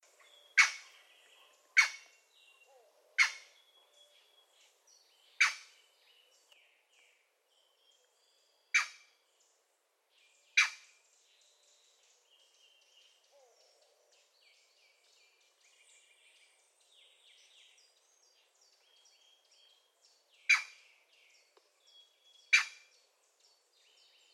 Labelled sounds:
Jamaican Woodpecker (Melanerpes radiolatus)
- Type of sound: call
- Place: Ecclesdown Rd, Jamaica
- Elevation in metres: 300
- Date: 2016-03-09 16:30